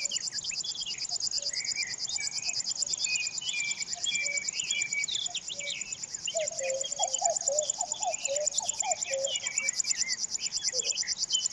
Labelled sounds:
River Warbler (Locustella fluviatilis)
- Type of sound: song